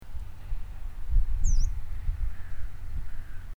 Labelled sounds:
Yellow-browed Warbler (Phylloscopus inornatus)
- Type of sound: call
- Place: Setter, Shetland Islands, Scotland, United Kingdom
- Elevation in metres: 110
- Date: 2022-09-19 09:30
- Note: Call from migrant in small plantation